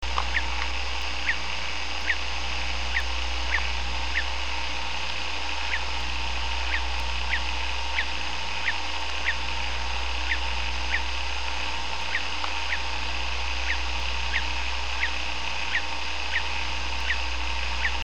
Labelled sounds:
Southern White-fringed Antwren (Formicivora grisea)
- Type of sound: song
- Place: Praia do Gamela, Sirinhaém, Pernambuco, Brazil
- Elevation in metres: 0
- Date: 2006-10-15 6:00